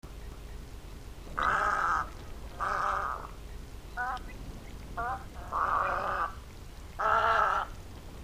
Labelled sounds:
Little Egret (Egretta garzetta)
- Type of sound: call
- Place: salinas de bonanza, sanlúcar de barrameda, cádiz, andalucía, Spain
- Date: 2016-06-18